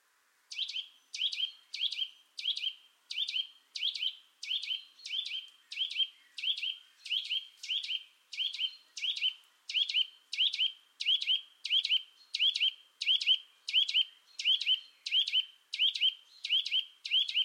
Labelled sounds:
Eurasian Nuthatch (Sitta europaea)